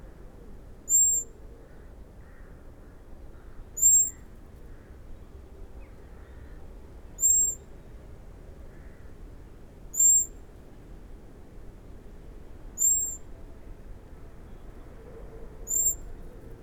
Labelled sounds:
Common Blackbird (Turdus merula)
- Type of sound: call